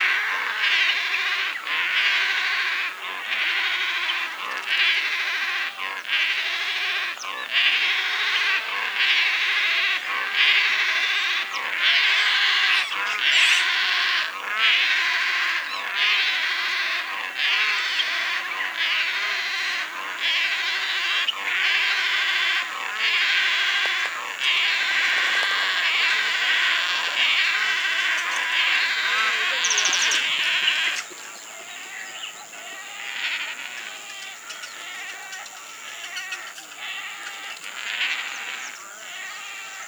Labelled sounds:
Painted Stork (Mycteria leucocephala)
- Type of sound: begging call, call
- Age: adult, juvenile
- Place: Bharatpur (near Shreenagar Rural), Bharatpur Division, Rajasthan, India
- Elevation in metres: 180
- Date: 2023-02-20 11:15
- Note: More than 30 adults & begging juveniles below nesting trees and on nests, In main marsh, north of Keoladeo temple